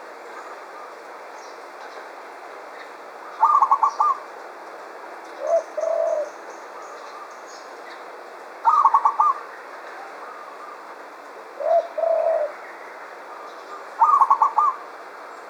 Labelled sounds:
Zebra Dove (Geopelia striata)
- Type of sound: song